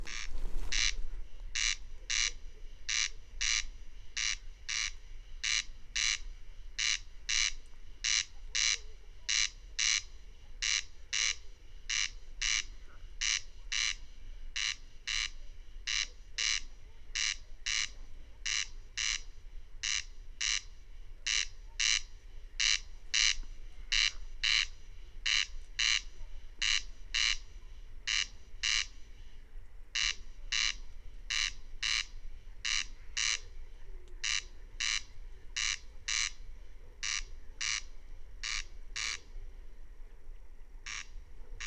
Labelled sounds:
Corn Crake (Crex crex)
- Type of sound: song
- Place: Gmina Białowieża (near Białowieża), Hajnówka County, Podlaskie Voivodeship, Poland
- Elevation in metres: 150
- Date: 2014-05-12 21:37